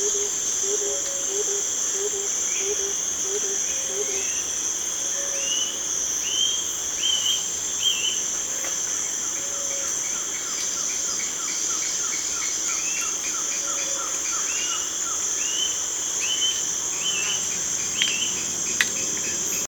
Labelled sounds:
Grey-crowned Flatbill (Tolmomyias poliocephalus)
- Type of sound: song